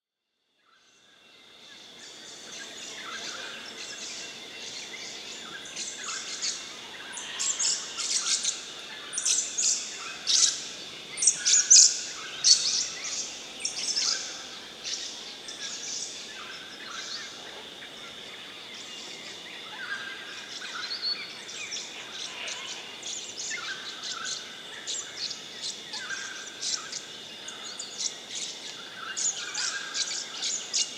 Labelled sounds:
Little Lorikeet (Parvipsitta pusilla)
- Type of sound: flight call
- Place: Coorongooba campground, Wollemi NP, New South Wales, Australia
- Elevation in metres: 280
- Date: 2019-03-04 09:30